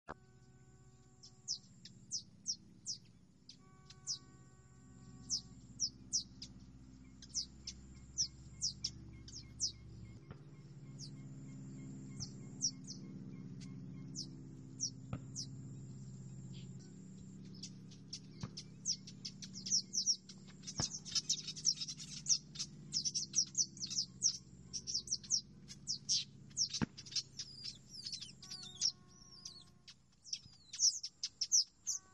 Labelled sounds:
Black-headed Weaver (Ploceus melanocephalus)
- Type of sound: call, song
- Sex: female, male
- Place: brazo del este, sevilla, andalucía, Spain
- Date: 2015-07-29